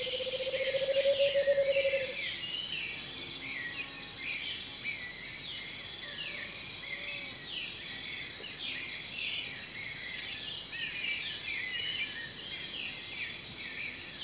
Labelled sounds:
Scaled Antpitta (Grallaria guatimalensis)
- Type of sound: song